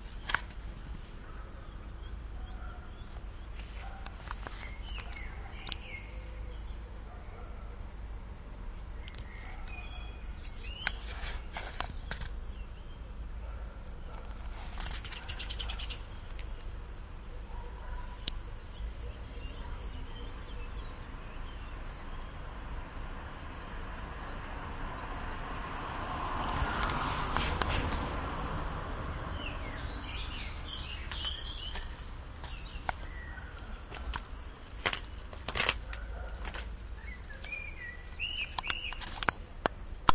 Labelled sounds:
Icterine Warbler (Hippolais icterina)
- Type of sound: song